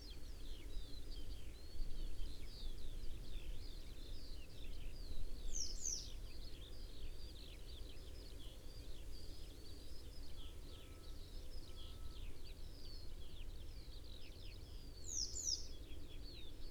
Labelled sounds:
Western Yellow Wagtail (Motacilla flava)